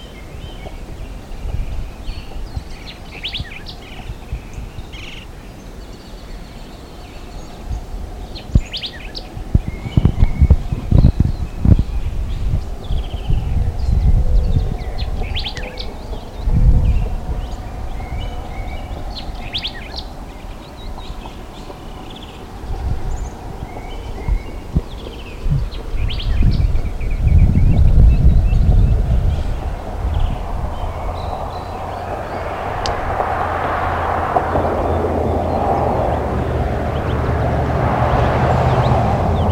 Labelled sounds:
White-eyed Vireo (Vireo griseus)
- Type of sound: song